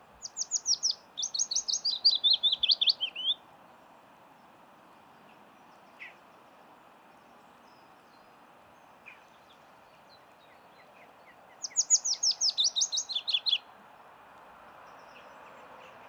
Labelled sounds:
Willow Warbler (Phylloscopus trochilus)
- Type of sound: song